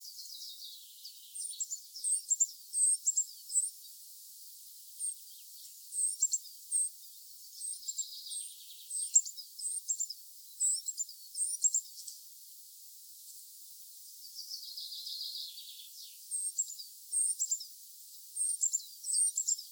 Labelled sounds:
Eurasian Blue Tit (Cyanistes caeruleus)
- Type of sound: call
- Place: Neuburg-Schrobenhausen (near Neuburg), Oberbayern, Bayern, Germany
- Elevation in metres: 380
- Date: 2015-03-28 09:30
- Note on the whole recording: "scold" -- -at rim of mixed forest in an 'snag-tree area'-- sound was trapped! ...sorry for the cars; and farmer machines nearby at the fields !!! -- "Vielen Dank an Hr. Maximilian R.! -der meinen recorder Vorort Brachte"--